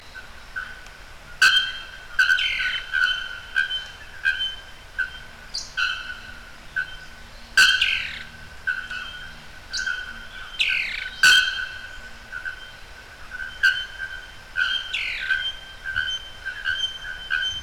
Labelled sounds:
Bare-throated Bellbird (Procnias nudicollis)
- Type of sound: ID certainty 100%. (Archiv. tape 336 side B track 20 seq. B)